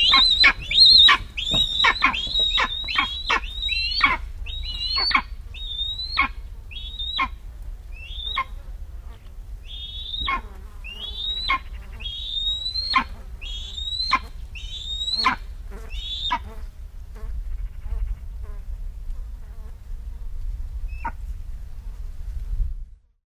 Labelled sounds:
Eastern Imperial Eagle (Aquila heliaca)